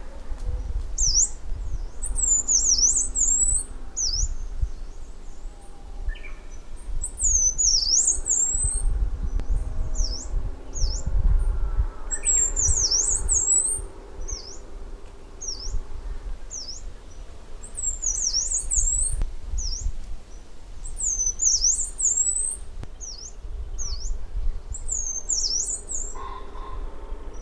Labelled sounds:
Yellow-browed Warbler (Phylloscopus inornatus)